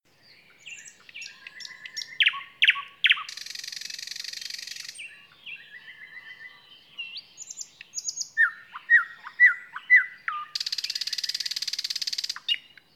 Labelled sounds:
Thrush Nightingale (Luscinia luscinia)
- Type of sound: song
- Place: Björnöbron, Västerås, Sweden
- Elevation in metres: 0
- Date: 2015-05-16 03:57